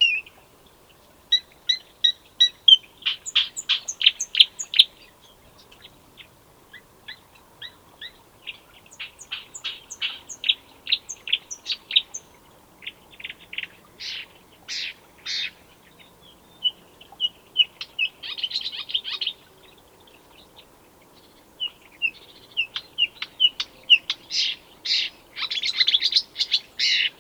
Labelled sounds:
Marsh Warbler (Acrocephalus palustris)
- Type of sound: song